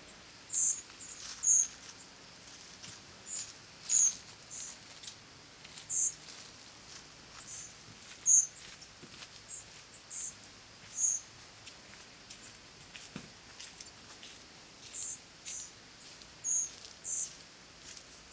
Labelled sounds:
Mediterranean Flycatcher (Muscicapa tyrrhenica)
- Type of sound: call